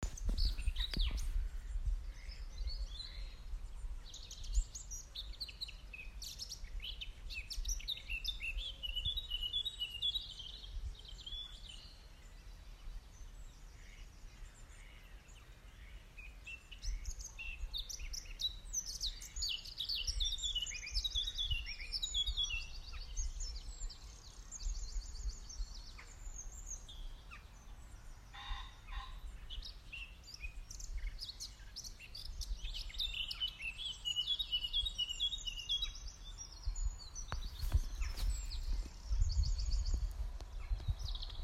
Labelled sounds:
Eurasian Blackcap (Sylvia atricapilla)
- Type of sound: aberrant, song, subsong
- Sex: male
- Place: River Duckow, Audlem, Cheshire East, England, United Kingdom
- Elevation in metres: 50
- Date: 2020-05-30 06:30
- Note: Atypical and aberrant Blackcap song with repetition. Bird singing from dense canopy for 7 minutes whilst observed. Multiple records made in same period all showing same repetition. Blackcap are very common in this area, no similar repetition has been observed in other individuals